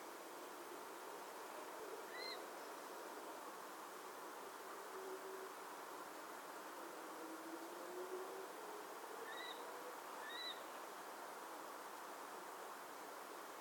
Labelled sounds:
Little Grebe (Tachybaptus ruficollis)
- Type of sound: flight call
- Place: Coulaines, Sarthe, Pays de la Loire, France
- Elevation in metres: 50
- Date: 2021-02-21 20:30